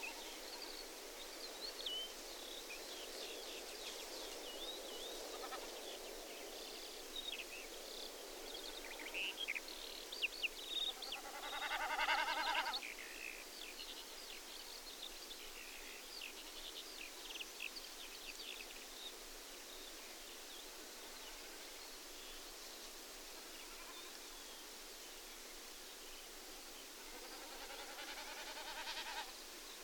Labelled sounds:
Eurasian Skylark (Alauda arvensis)
- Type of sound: song
- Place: Ireland (near Ballyhough), Offaly, County Offaly, Ireland
- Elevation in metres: 70
- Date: 2021-06-04 03:30